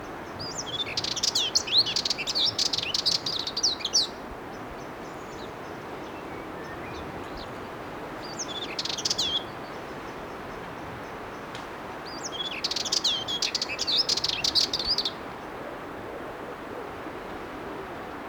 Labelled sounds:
Sardinian Warbler (Curruca melanocephala)
- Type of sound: song
- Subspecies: melanocephala
- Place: Migjorn (near Santanyí), Illes Balears, Illes Balears, Spain
- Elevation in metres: 10
- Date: 2018-04-10 17:30